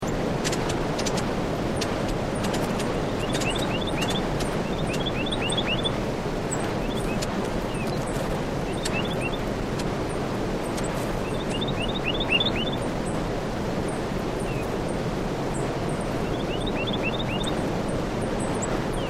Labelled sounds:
Fulvous Wren (Cinnycerthia fulva)
- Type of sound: alarm call, song, alarm calls and song
- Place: Bolivia Piara, a clearing at 2950 m below Pelechuco, La Paz 2800 -, Bolivia
- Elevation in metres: 2950
- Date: 1994-01-17 9:30